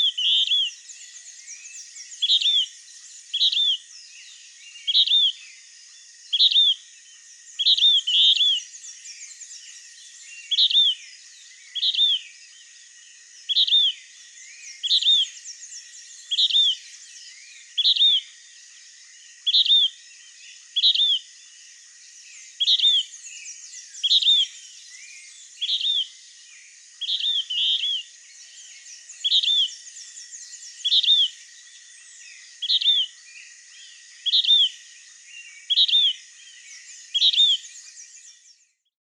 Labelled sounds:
Yellow-bellied Elaenia (Elaenia flavogaster)
- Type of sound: dawn song